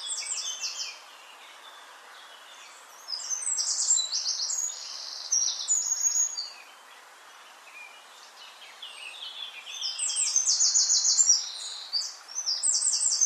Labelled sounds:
Eurasian Wren (Troglodytes troglodytes)
- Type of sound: song